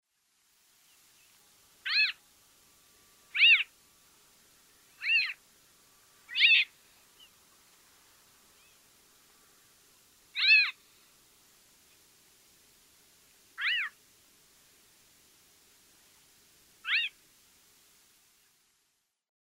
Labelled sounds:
Mourning Sierra Finch (Rhopospina fruticeti)
- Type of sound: Call
- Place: Alrededores Comodoro Rivadavia, Chubut, Argentina
- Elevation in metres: 15